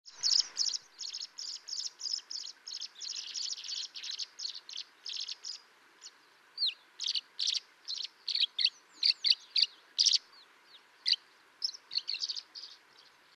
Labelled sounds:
Tree Swallow (Tachycineta bicolor)
- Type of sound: call
- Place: Teller road, Nome, Alaska, United States
- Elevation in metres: 10
- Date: 2016-06-01 08:00
- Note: Two birds perched near a small bridge